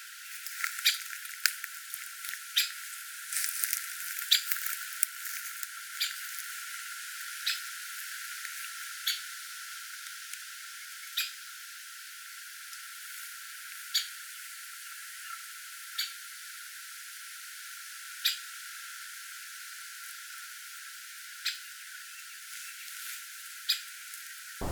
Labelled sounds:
White-winged Woodpecker (Dendrocopos leucopterus)
- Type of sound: call